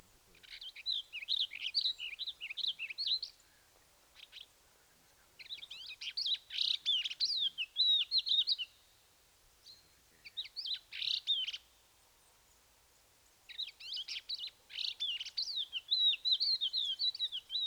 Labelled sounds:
Thekla's Lark (Galerida theklae)
- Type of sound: song
- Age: adult
- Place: Campo de Cariñena (near Mezalocha), Zaragoza, Aragon, Spain
- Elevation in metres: 480
- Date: 2023-02-11 11:00